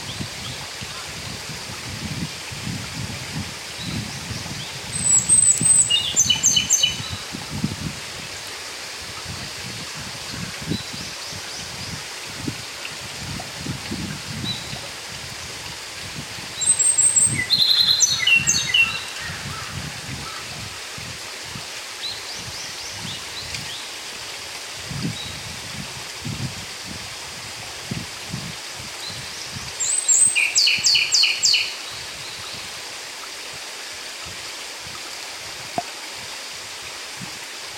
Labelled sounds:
Okinawa Robin (Larvivora namiyei)